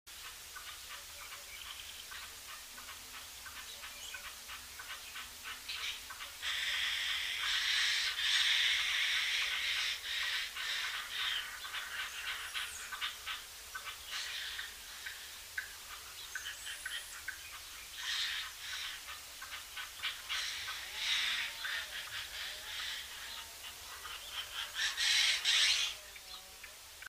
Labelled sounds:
European Roller (Coracias garrulus)
- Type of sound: call
- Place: la lantejuela, sevilla, andalucía, Spain
- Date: 2016-04-07